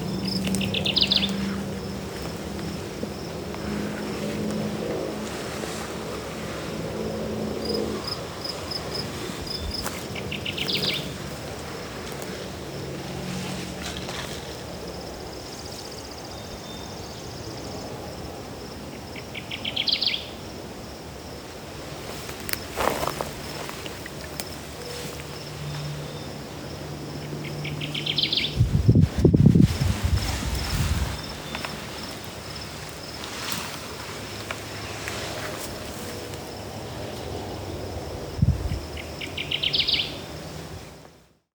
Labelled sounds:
Kirtland's Warbler (Setophaga kirtlandii)
- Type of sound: song